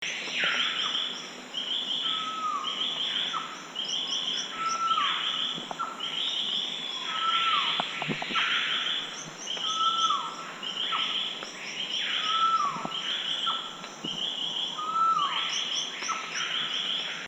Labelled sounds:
Pavonine Quetzal (Pharomachrus pavoninus)
- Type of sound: song
- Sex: male
- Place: Cujubim, Rondônia, Brazil
- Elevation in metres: 110
- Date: 2014-11-12 07:00
- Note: FCF1211 - Fonoteca Casa da Floresta